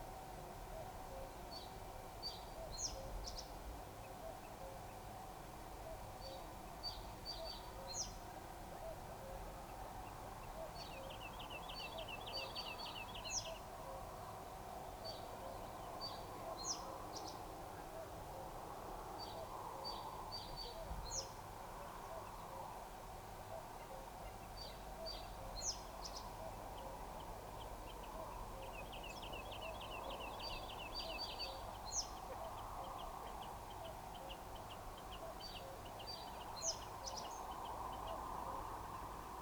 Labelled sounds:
Common Reed Bunting (Emberiza schoeniclus)
- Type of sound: song